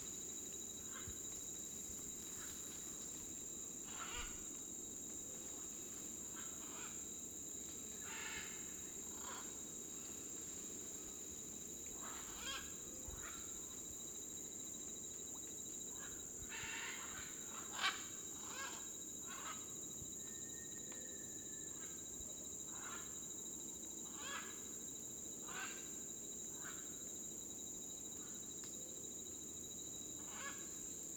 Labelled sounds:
Blue-and-yellow Macaw (Ara ararauna)
- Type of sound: song